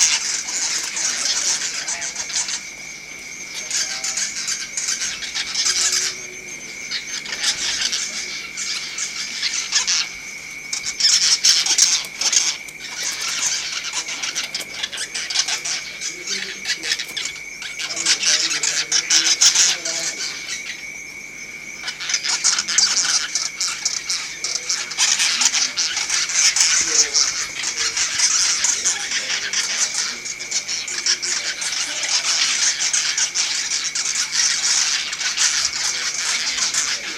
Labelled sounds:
Cave Swiftlet (Collocalia linchi)
- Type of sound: call